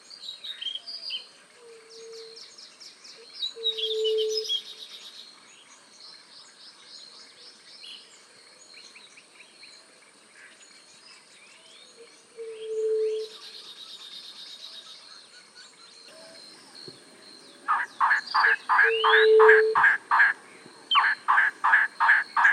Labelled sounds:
White-tipped Dove (Leptotila verreauxi)
- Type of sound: song